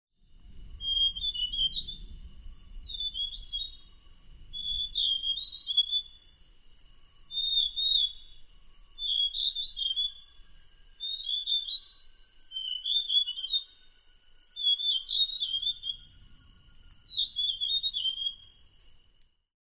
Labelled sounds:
Forest Robin (Stiphrornis erythrothorax)